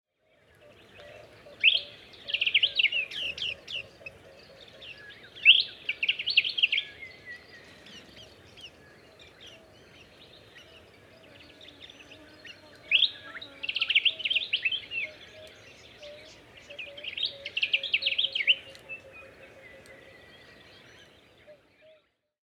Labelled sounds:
Sombre Greenbul (Andropadus importunus)
- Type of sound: song
- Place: Makhado Local Municipality (near Louis Trichardt), Vhembe District Municipality, Limpopo, South Africa
- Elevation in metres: 1100
- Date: 2023-09-03 07:30